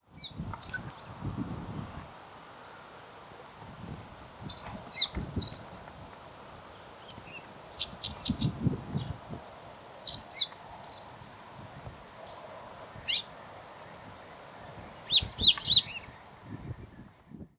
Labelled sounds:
Fiscal Flycatcher (Melaenornis silens)
- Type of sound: song
- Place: Klerksdorp, Southern DC, North West, South Africa
- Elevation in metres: 1300
- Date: 2019-04-04 08:00